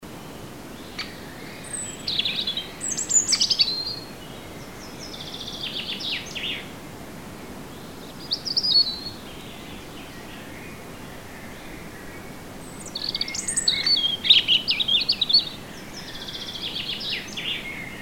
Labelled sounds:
European Robin (Erithacus rubecula)
- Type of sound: song
- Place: Hallands Väderö, Sweden
- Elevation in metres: 10
- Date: 2019-05-25 14:34